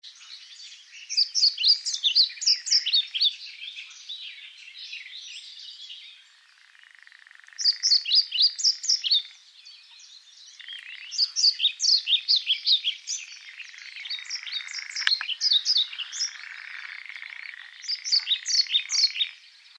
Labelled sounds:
European Pied Flycatcher (Ficedula hypoleuca)
- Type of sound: song
- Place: Haaksbergen, Haaksbergen, Overijssel, Netherlands
- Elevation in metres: 40
- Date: 2012-05-12 09:30